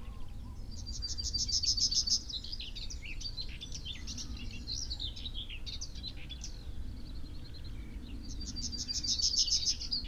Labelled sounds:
Common Whitethroat (Curruca communis)
- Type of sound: song